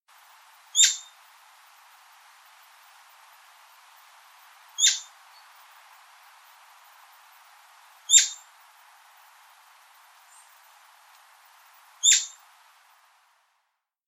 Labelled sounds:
Atlantic Royal Flycatcher (Onychorhynchus swainsoni)
- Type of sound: call
- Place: Parque do Zizo, Sao Paulo State, Brazil
- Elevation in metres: 700
- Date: 2016-09-07 17:30